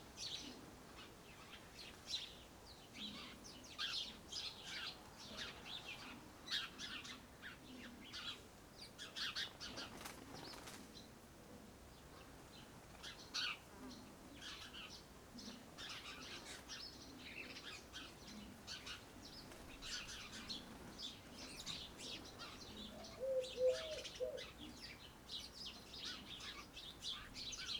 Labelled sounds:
House Sparrow (Passer domesticus)
- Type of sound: call